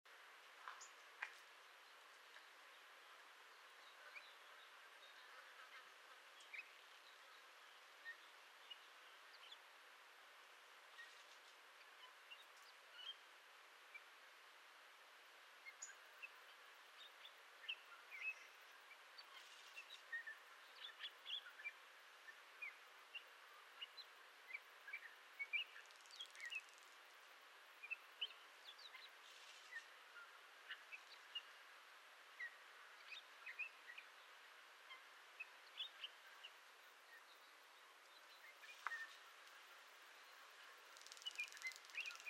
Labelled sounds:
Scott's Oriole (Icterus parisorum)
- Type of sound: subsong
- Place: Portal, Arizona, United States
- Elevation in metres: 1400
- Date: 2014-10-04 13:40
- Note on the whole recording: extremely soft song, especially in first four minutes, from inside a dense Arizona Cypress, probably about 10m up; probably same bird recorded on a subsequent date (7 Oct), too, a female-plumaged bird looking like a HY male, presumably doing some whisper subsong